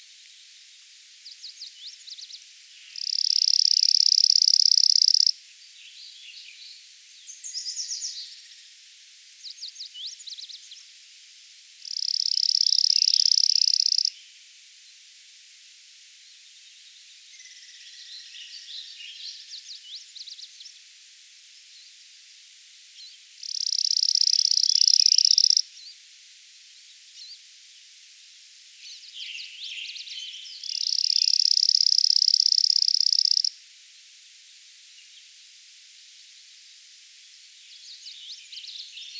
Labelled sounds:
Chipping Sparrow (Spizella passerina)
- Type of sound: song
- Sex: male
- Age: adult
- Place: Surveyor Campground, Klamath Falls, Klamath County, Oregon, United States
- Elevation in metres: 1600
- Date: 2021-06-04 09:50